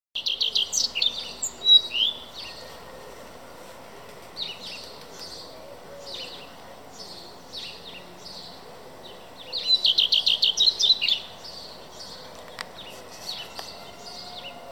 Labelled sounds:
Common Redstart (Phoenicurus phoenicurus)
- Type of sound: song
- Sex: male
- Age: adult
- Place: Chalon-sur-Saône, Saône-et-Loire, Bourgogne-Franche-Comté, France
- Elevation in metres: 180
- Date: 2020-04-16 07:30